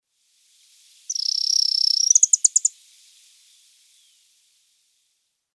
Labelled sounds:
Cream-winged Cinclodes (Cinclodes albiventris)
- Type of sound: song
- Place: Putre, XV Region, Chile
- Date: 2003-02-17